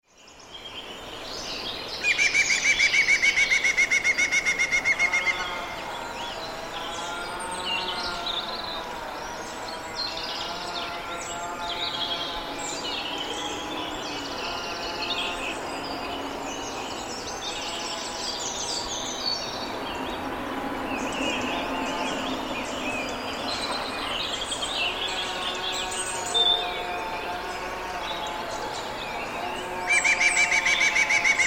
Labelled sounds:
Iberian Green Woodpecker (Picus sharpei)
- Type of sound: call
- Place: Sisalde, Ames, A Coruña, Galicia, Spain
- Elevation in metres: 30
- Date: 2021-02-27 10:00
- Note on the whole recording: amplificated 6dB. Series of 20 to 25 laughing notes. 24-28 seconds of silence gaps between series